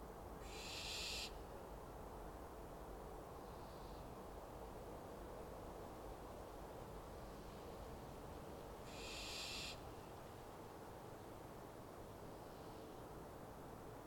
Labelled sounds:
Western Barn Owl (Tyto alba)